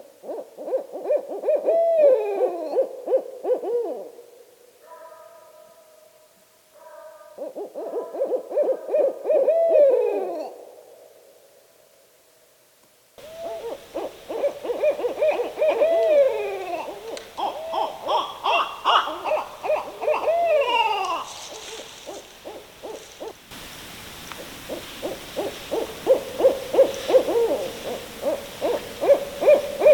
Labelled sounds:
Barred Owl (Strix varia)
- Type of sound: duet